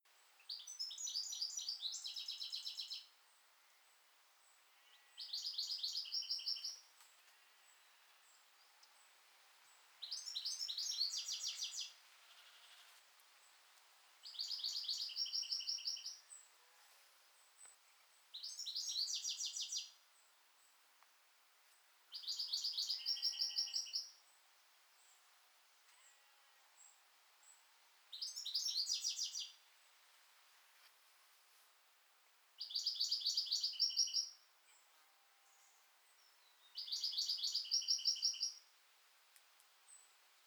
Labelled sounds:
European Goldfinch (Carduelis carduelis)
- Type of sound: song
- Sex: male
- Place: Underhill Farm, Peak National Park, Staffordshire, England, United Kingdom
- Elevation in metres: 340
- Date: 2017-07-27 15:30